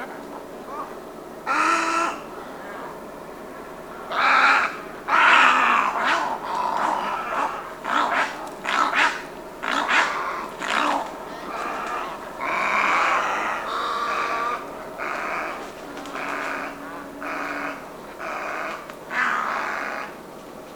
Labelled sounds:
Little Egret (Egretta garzetta)